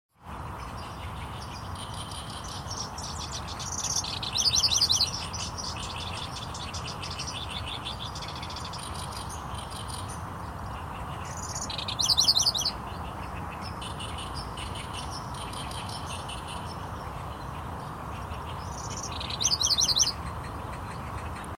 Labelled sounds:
Pallas's Grasshopper Warbler (Helopsaltes certhiola)
- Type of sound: song
- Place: Olympic Forest Park, Beijing, China
- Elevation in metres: 40
- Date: 2014-05-28 06:00